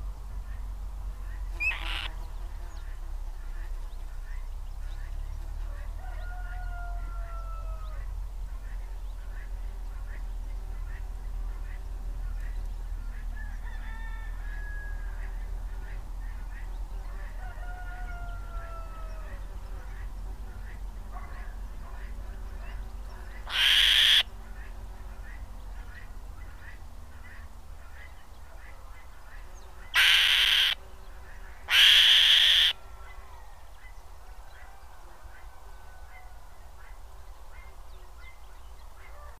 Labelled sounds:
Black-winged Kite (Elanus caeruleus)